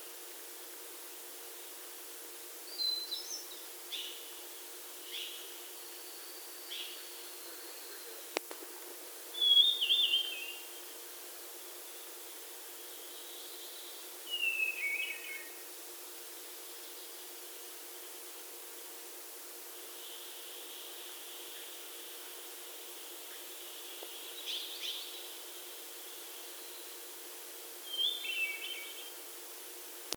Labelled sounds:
Hermit Thrush (Catharus guttatus)
- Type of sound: song